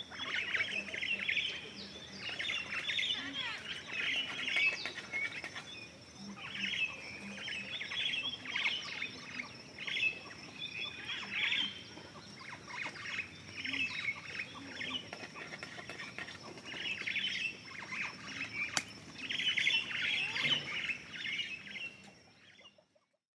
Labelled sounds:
Cape Starling (Lamprotornis nitens)
- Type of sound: call